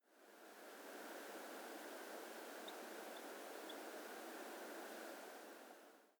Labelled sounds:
Little Grebe (Tachybaptus ruficollis)
- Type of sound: flight call
- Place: Tychy Hetmańska (near Tychy), Tychy, śląskie, Poland
- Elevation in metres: 260
- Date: 2020-07-05 01:40